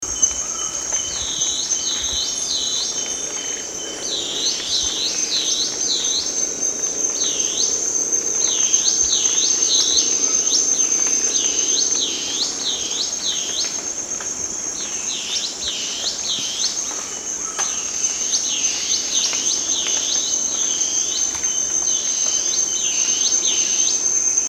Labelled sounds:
Long-winged Antwren (Myrmotherula longipennis)
- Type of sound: song
- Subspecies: longipennis
- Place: Cirandeira Bela, Manacapuru, Amazonas, Brazil
- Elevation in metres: 20
- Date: 2020-07-02 06:30